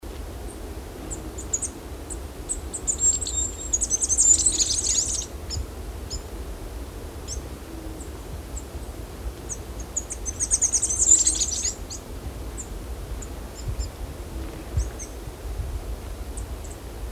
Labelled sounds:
Masked Flowerpiercer (Diglossa cyanea)
- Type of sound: song
- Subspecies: cyanea
- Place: Zamora-Chinchipe: above Río Blanco, Ecuador
- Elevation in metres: 2580
- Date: 2006-03-18 16:55
- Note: Pair with young, Called in and seen well. Humid forest